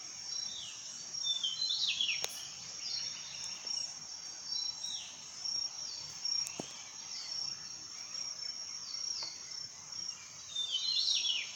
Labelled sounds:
Rufous-breasted Wren (Pheugopedius rutilus)
- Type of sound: song